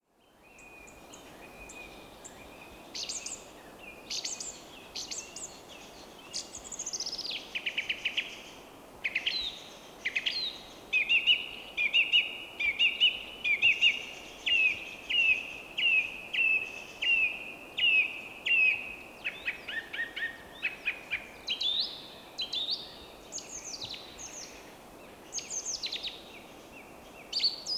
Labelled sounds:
Song Thrush (Turdus philomelos)
- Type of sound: song
- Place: Mercantour National Park (near Saorge), Alpes-Maritimes, Provence-Alpes-Côte d'Azur, France
- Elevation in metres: 1400
- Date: 2015-04-13 20:30
- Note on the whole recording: A few minutes after sunset